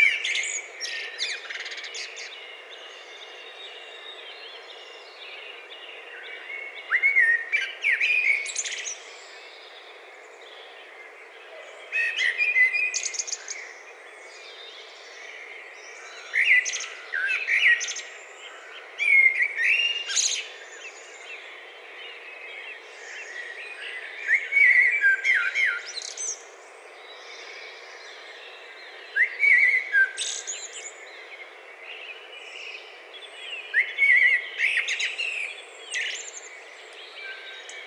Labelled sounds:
Common Blackbird (Turdus merula)
- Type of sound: song